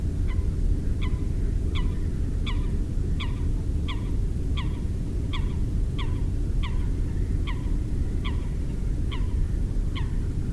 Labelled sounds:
Eurasian Coot (Fulica atra)
- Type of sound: call
- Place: 's-Gravenzande, Westland, Zuid-Holland, Netherlands
- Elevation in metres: 0
- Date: 2021-06-14 02:19